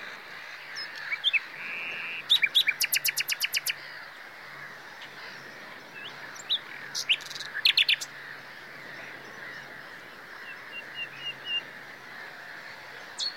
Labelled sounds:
Common Nightingale (Luscinia megarhynchos)
- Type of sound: song